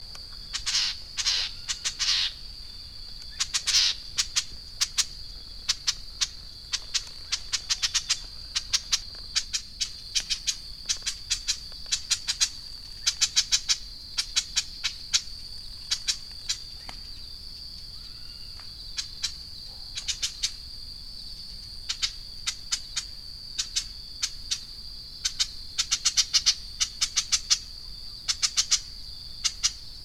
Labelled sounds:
Long-billed Wren (Cantorchilus longirostris)
- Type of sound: call
- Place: Itanhaém, Sao Paulo 0 -, Brazil
- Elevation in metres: 100
- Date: 2004-08-11 17:00